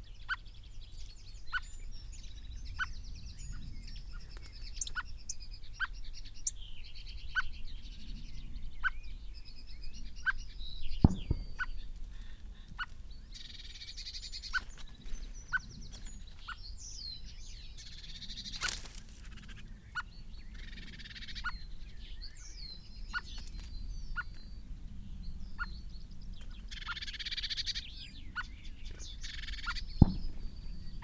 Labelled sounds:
Common Blackbird (Turdus merula)
- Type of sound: call